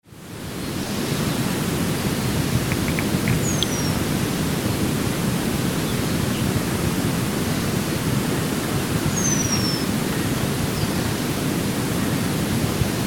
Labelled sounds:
Eurasian Penduline Tit (Remiz pendulinus)
- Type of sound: call
- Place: Osowiec, Poland
- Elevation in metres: 105
- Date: 1988-06-27
- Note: Ref. tape 1A 27-29